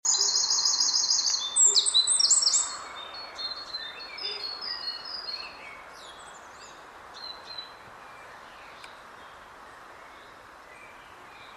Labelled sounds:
Eurasian Wren (Troglodytes troglodytes)
- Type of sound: song
- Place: Königstuhl Heidelberg, Germany
- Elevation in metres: 550
- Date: 2018-05-13 12:42